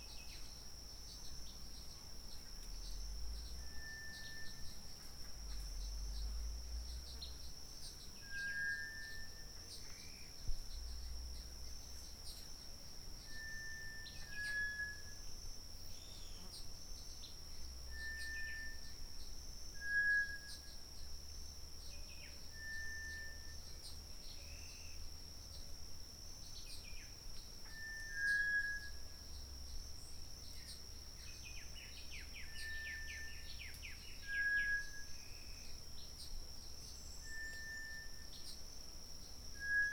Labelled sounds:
Cinereous Tinamou (Crypturellus cinereus)
- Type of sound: song